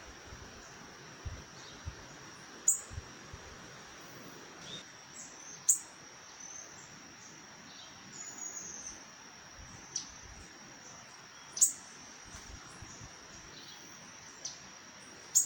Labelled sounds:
Streaked Saltator (Saltator striatipectus)
- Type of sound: call
- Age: adult
- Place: El Valle de Antón, Coclé Province, Panama
- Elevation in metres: 600
- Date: 2022-01-10 17:35
- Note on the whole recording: The high, thin calls were from saltator as it foraged in some low brush and on the ground. There was a creek in the background